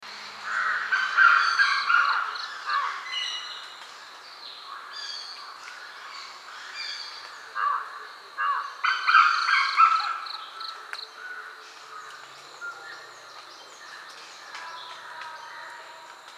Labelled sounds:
Grey Junglefowl (Gallus sonneratii)
- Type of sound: song
- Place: Thattekad Bird Sanctuary nr Periyar River, Ernakulam, Kerala, India
- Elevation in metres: 60
- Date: 2016-02-02 06:42